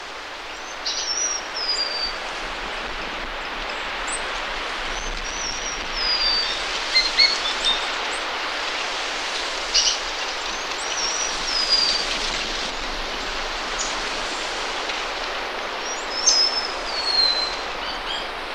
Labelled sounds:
Buff-breasted Mountain Tanager (Dubusia taeniata)
- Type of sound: song
- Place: Dinira National Park, Lara, Venezuela
- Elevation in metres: 2400
- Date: 1997-12-27 08:00
- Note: ID certainty 100%. (Archiv. tape 62 side A track 22 seq. A)